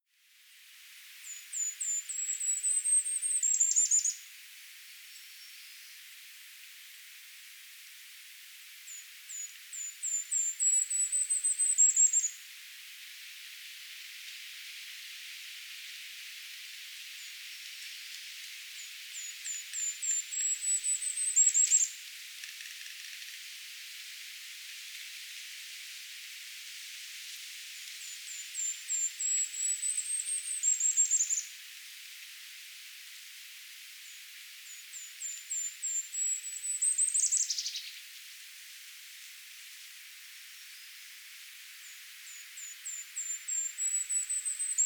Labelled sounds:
Golden-crowned Kinglet (Regulus satrapa)
- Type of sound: song
- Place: Locust Spring, Blue Grass, Highland County, Virginia, United States
- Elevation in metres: 1100
- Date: 2017-06-03 11:00
- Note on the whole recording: Field Number: VA2017 JRS 64